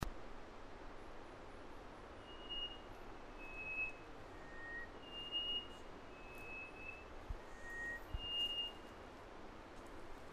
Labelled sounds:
Chestnut-breasted Wren (Cyphorhinus thoracicus)
- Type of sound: song
- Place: Colombia Clarita Botero, Ibagué, Tolima, Colombia
- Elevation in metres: 1600
- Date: 2008-12-03 11:00